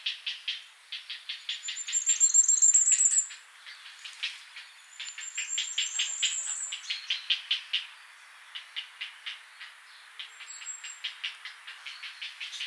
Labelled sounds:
Grey Heron (Ardea cinerea)
- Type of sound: begging call